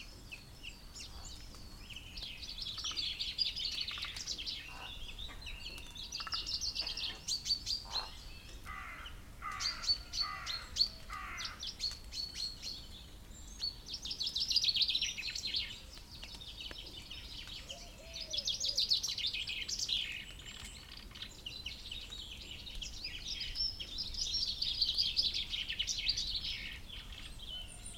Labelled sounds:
Common Chaffinch (Fringilla coelebs)